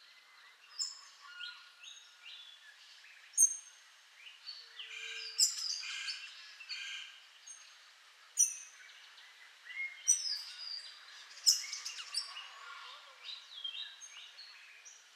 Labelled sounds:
Cinnamon-bellied Saltator (Saltator grandis)